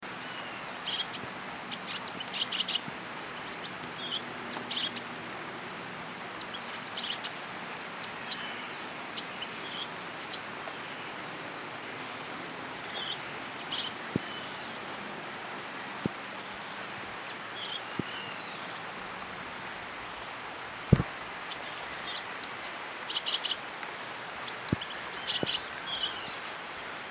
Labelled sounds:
Olive-backed Euphonia (Euphonia gouldi)
- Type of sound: call
- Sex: male
- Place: La Selva, Sarapiqui, Heredia, Costa Rica
- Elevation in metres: 70
- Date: 2019-07-19 07:30